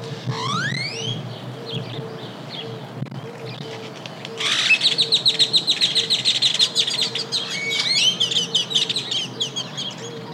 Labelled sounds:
Great-tailed Grackle (Quiscalus mexicanus)
- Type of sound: song